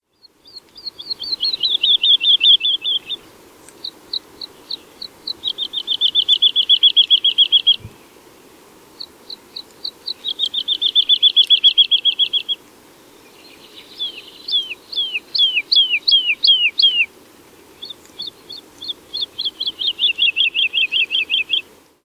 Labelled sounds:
Woodlark (Lullula arborea)
- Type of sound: call
- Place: Pehtsalo, Laitila, Southwest Finland, Finland
- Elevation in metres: 30
- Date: 2011-04-02 07:00